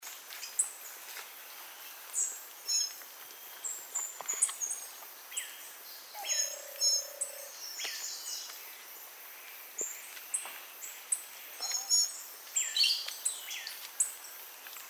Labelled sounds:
Straw-backed Tanager (Stilpnia argyrofenges)
- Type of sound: call, song
- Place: Miguelito Pipeline Rd., Cochabamba dept., Bolivia
- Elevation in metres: 1700
- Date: 2013-09-15 10:00
- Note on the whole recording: Response to playback from a pair (male singing, both sexes calling) perched about 15m up in tall humid subtropical forest